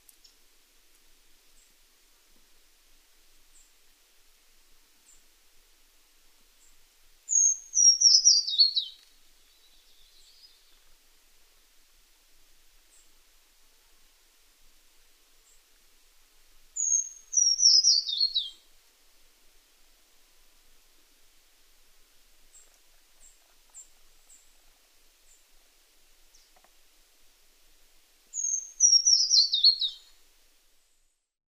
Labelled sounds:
Brown Creeper (Certhia americana)
- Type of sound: song